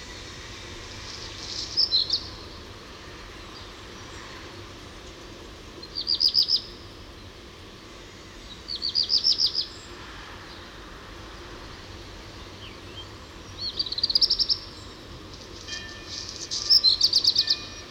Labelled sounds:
Black Redstart (Phoenicurus ochruros)
- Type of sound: song